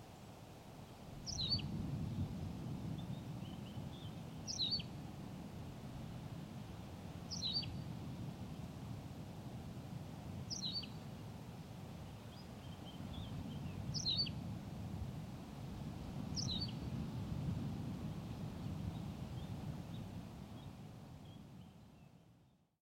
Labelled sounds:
Tawny Pipit (Anthus campestris)
- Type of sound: song